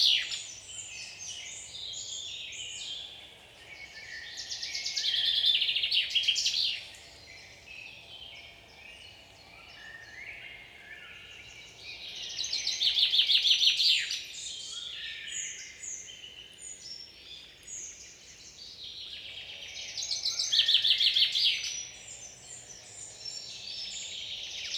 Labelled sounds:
Common Chaffinch (Fringilla coelebs)
- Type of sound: song